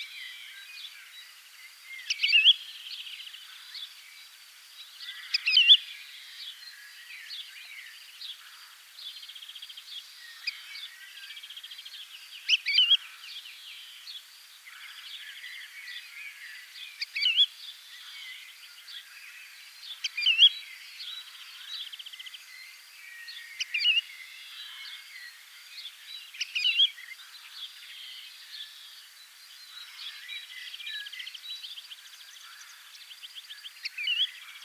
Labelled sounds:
Woodlark (Lullula arborea)
- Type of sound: call